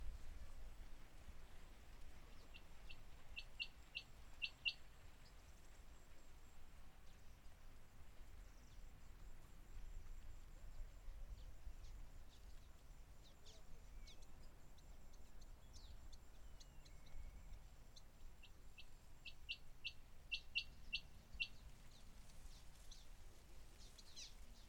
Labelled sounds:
Harlequin Quail (Coturnix delegorguei)
- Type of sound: call
- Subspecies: histrionica
- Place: Morro Peixe, Sao Tome
- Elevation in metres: 20
- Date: 2013-04-20 11:00
- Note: Found in farmland surrounded by grassland on the ground in pairs